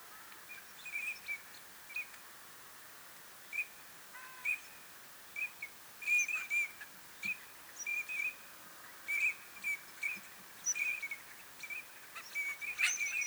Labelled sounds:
Eurasian Teal (Anas crecca)
- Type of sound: call
- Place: Suedsee, Laupheim, Biberach, Tübingen, Baden-Württemberg, Germany
- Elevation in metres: 500
- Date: 2023-12-19 10:08